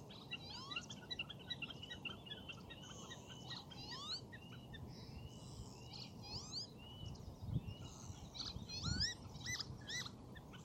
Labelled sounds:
Common Snipe (Gallinago gallinago)
- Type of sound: call